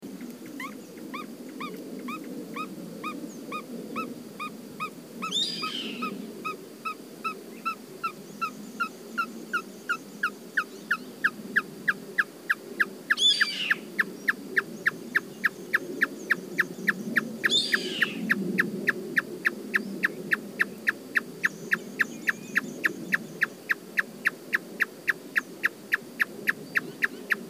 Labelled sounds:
Marsh Tapaculo (Scytalopus iraiensis)
- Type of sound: song
- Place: Caraça Sanctuary Private Reserve, Catas Altas, Minas Gerais, Brazil
- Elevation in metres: 1300
- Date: 2012-02-01 17:18